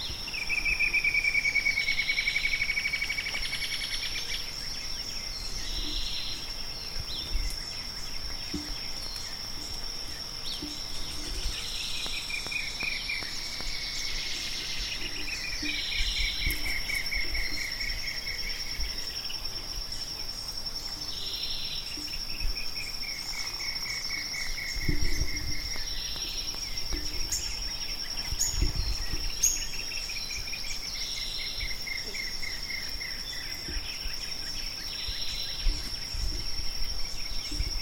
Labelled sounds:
Straight-billed Woodcreeper (Dendroplex picus)